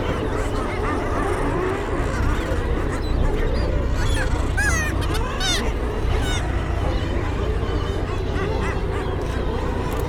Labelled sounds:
Common Murre (Uria aalge)